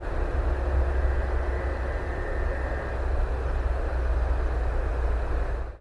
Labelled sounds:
Western Barn Owl (Tyto alba)
- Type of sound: call
- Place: Litoral de Vila Praia de Âncora, Caminha, Viana do Castelo, Portugal
- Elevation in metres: 10
- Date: 2021-10-23 15:27
- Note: Near an old train station. The noise you hear is the approach of a train